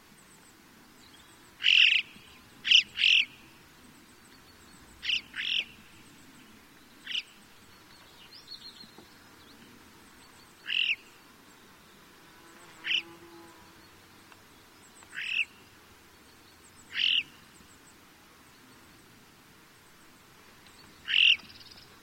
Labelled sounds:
Alpine Chough (Pyrrhocorax graculus)
- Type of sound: flight call